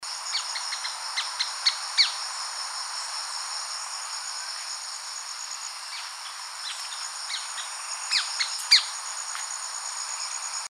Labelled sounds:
Whiskered Treeswift (Hemiprocne comata)
- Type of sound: call
- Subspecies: major
- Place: Trail to plateau, Samar National Park HQ, Eastern Visayas, Philippines
- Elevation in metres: 260
- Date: 2020-02-26 08:08